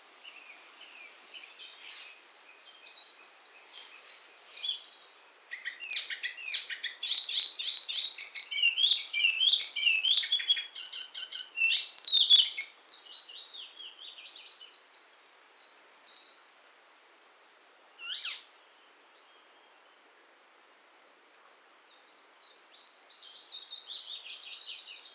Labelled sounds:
Icterine Warbler (Hippolais icterina)